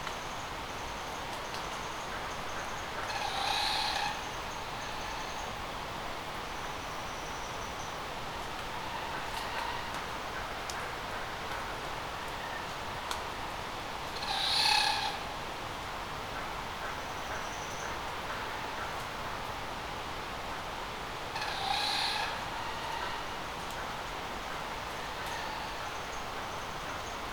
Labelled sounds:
African Broadbill (Smithornis capensis)